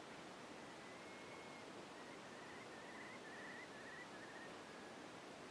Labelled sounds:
Eurasian Curlew (Numenius arquata)
- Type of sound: nocturnal flight call
- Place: Great Britain (near Bangor), Gwynedd, Wales, United Kingdom
- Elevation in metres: 60
- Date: 2021-04-13 21:30